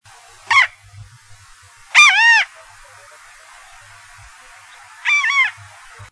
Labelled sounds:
Large-billed Tern (Phaetusa simplex)
- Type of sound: call
- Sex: female, male
- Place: Barrancas, Delta Amacuro, Venezuela
- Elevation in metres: 10
- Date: 2006-05-21 17:00
- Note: Calls of a pair flying low over a sand bank in the river